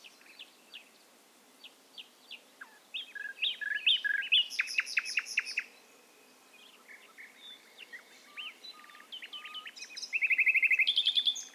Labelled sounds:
Common Nightingale (Luscinia megarhynchos)
- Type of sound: song